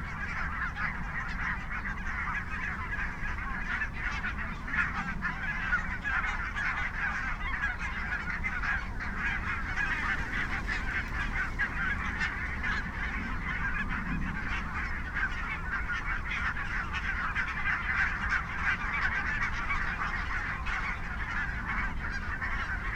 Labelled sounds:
Barnacle Goose (Branta leucopsis)